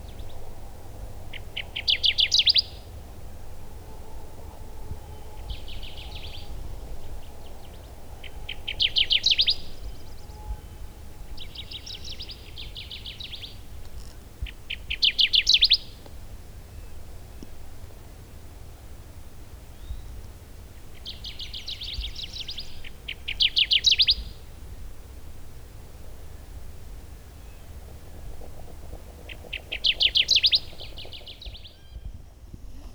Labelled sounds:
Kirtland's Warbler (Setophaga kirtlandii)
- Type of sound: song